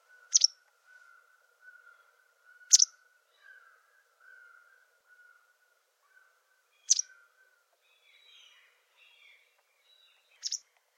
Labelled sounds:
White Wagtail (Motacilla alba)
- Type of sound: call
- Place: Kvaløya, Tromsø, Norway
- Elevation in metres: 20
- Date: 2017-05-09 05:00
- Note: H5 Telinga stereo, same bird as XC368552